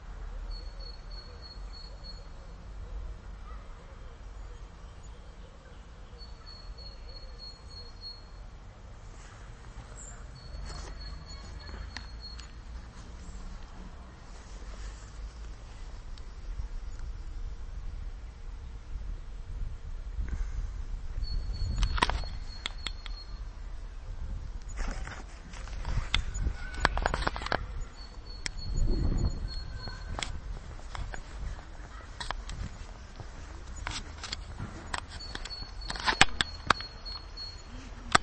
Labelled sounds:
Great Tit (Parus major)
- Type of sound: song
- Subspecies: major
- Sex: male
- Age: adult
- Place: Gmina Kęty (near Kęty), Powiat oświęcimski, Małopolskie, Poland
- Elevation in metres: 280
- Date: 2021-05-28 13:40